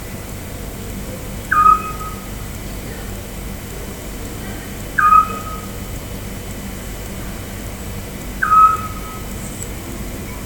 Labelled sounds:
Eurasian Scops Owl (Otus scops)
- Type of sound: song
- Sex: male
- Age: adult
- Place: Sérignan, Hérault, Occitanie, France
- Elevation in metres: 10
- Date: 2020-05-05 22:55